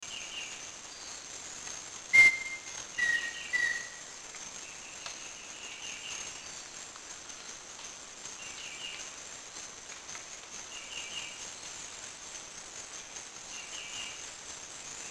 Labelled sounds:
Black-faced Antthrush (Formicarius analis)
- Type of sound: song
- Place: Old Gamboa Road, Panama Province, Panama
- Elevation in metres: 30
- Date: 2012-04-28